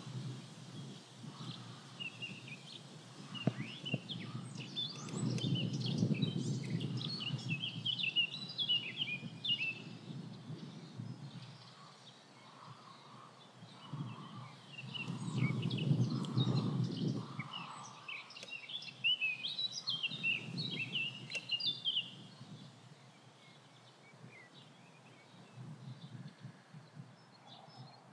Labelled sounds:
Eurasian Blackcap (Sylvia atricapilla)
- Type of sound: song